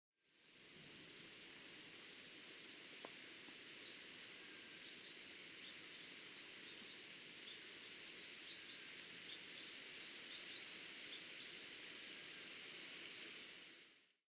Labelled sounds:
Collared Whitestart (Myioborus torquatus)
- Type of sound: song
- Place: Sendero los Quetzales (Cerro Punta side), Panama
- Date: 2015-03-02 10:00